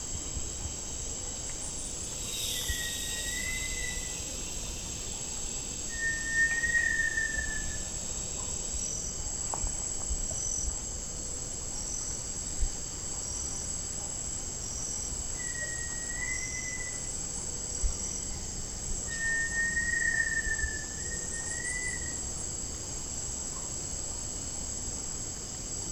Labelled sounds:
Little Tinamou (Crypturellus soui)
- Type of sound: song
- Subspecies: soui
- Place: Manaus, Amazonas, Brazil
- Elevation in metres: 110
- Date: 2016-07-09 08:00